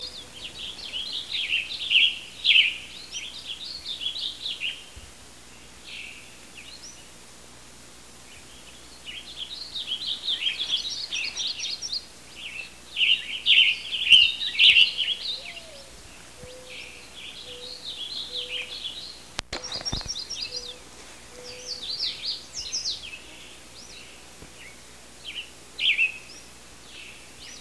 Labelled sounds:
Western Tanager (Piranga ludoviciana)
- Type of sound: song
- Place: Pinos Altos Mountains, New Mexico, United States
- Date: 1998-05-31 07:00
- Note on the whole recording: ID certainty 100%. (Archiv. tape 76 side A track 13 seq. B)